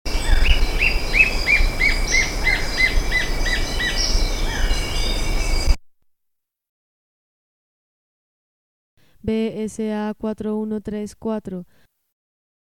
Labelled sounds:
White-streaked Antvireo (Dysithamnus leucostictus)
- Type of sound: song
- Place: Territorio Kofán, Cuenca alta de los ríos Rumiyaco y Ranchería-Maloca Taita Querubín, Colombia
- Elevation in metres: 800
- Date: 1998-01-09